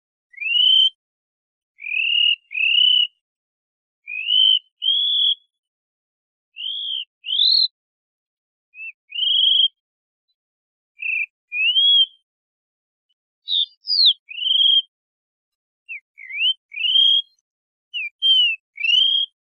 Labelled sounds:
Short-clawed Lark (Certhilauda chuana)
- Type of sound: alarm call
- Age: adult
- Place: Bokaa, Kgatleng, Kgatleng District, Botswana
- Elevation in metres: 950
- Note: this is part of a reference series of cleaned and compiled characteristic vocalizations of SCL dialects (therefore without date or exact location, but all from Botswana) used in preparation of Robert’s VII (there is 6 more CD's to upload with original recordings)